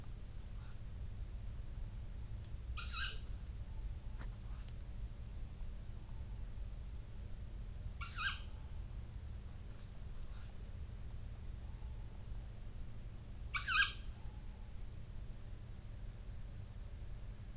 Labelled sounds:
Tawny Owl (Strix aluco)
- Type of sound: call
- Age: juvenile
- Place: Ryedale District (near Helperthorpe), North Yorkshire, England, United Kingdom
- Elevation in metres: 80
- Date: 2012-07-19 23:07